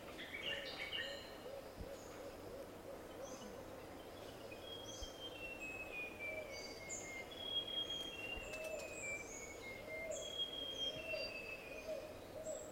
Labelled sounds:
Plain Gerygone (Gerygone inornata)
- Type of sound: song